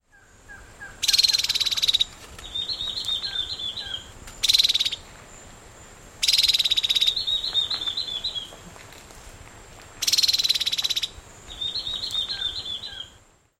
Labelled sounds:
Ferruginous-backed Antbird (Myrmoderus ferrugineus)
- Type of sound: song
- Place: Rio Grande forest reserve, Bolívar, Venezuela
- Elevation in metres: 160
- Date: 2010-03-28 00:00